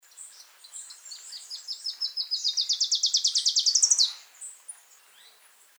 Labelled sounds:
Black-crested Warbler (Myiothlypis nigrocristata)
- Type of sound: song
- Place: Reserva Rio Blanco, Aguas de Manizales, Manizales, Colombia
- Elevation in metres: 2200
- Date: 2017-02-02 09:32
- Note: Myiothlypis nigrocristata? Habitat: primary forest